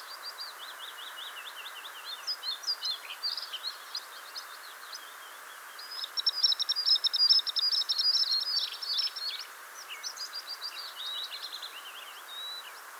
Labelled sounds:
Bluethroat (Luscinia svecica)
- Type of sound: song